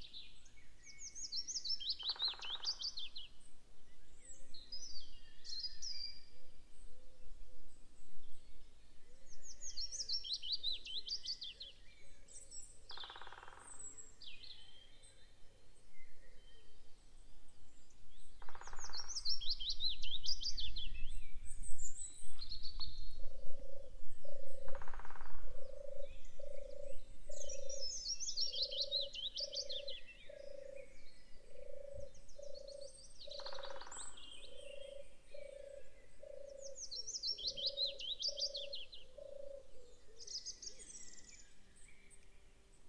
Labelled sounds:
European Turtle Dove (Streptopelia turtur)
- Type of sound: song